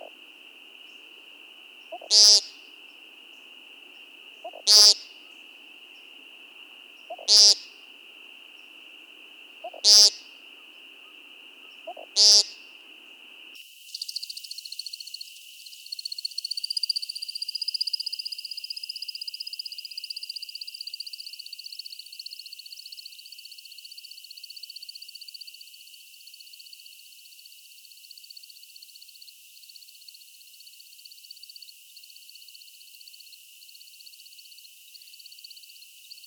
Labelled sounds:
American Woodcock (Scolopax minor)